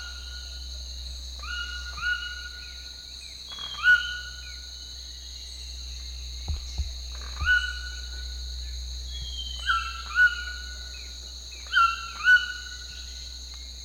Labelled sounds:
White-throated Toucan (Ramphastos tucanus)